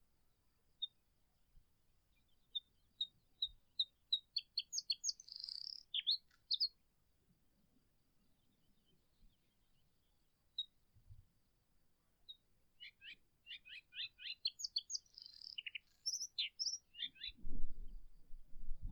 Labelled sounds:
Bluethroat (Luscinia svecica)
- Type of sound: song
- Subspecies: azuricollis
- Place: Sierra Norte (near Canencia), Madrid, Community of Madrid, Spain
- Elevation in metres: 1560
- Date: 2020-06-05 10:30